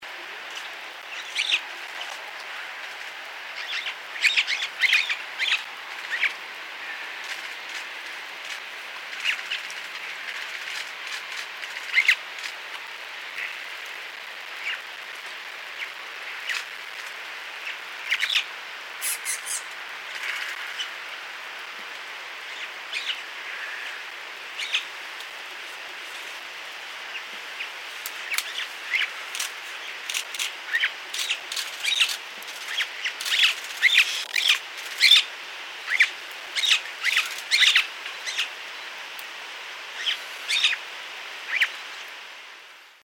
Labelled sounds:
Flame-winged Parakeet (Pyrrhura calliptera)
- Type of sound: call
- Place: PNN Chingaza. Monte Redondo, Colombia
- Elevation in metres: 3025
- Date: 2012-04-12 11:47
- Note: c. 8 birds in trees by the restaurant